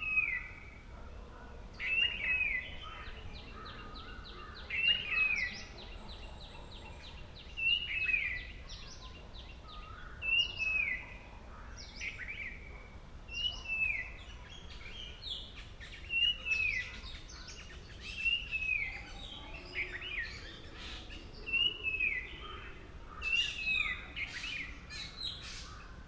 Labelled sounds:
Puff-throated Babbler (Pellorneum ruficeps)
- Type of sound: call